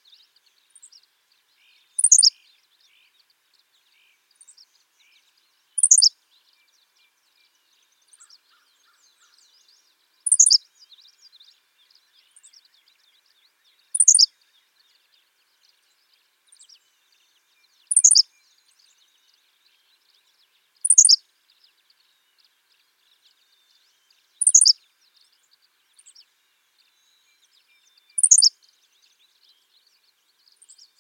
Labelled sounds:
Henslow's Sparrow (Centronyx henslowii)
- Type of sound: song